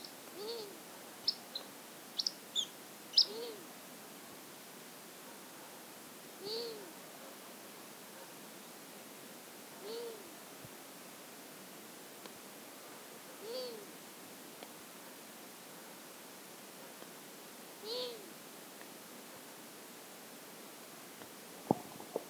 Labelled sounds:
Long-eared Owl (Asio otus)
- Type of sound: call
- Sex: male
- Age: adult
- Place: Gmina Czchów (near Złota), Powiat brzeski, Małopolskie, Poland
- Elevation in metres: 260
- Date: 2021-03-06 20:30